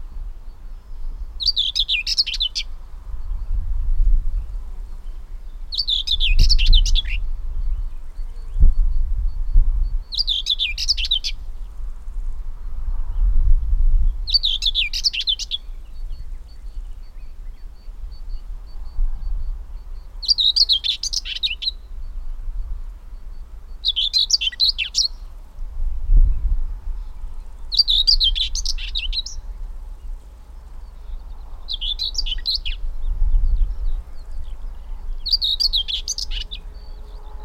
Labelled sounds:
Common Whitethroat (Curruca communis)
- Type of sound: song